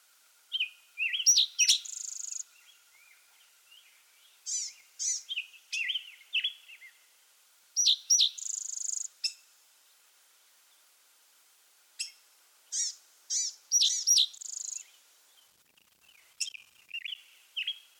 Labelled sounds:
Blue-grey Gnatcatcher (Polioptila caerulea)